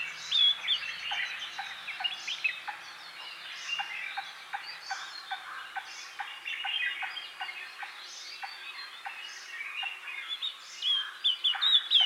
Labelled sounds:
Nilgiri Flycatcher (Eumyias albicaudatus)
- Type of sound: song